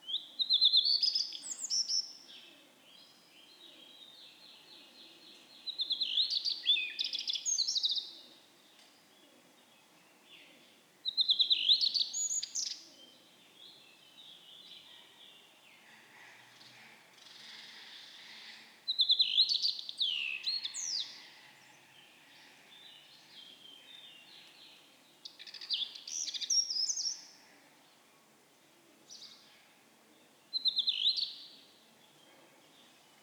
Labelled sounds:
Common Redstart (Phoenicurus phoenicurus)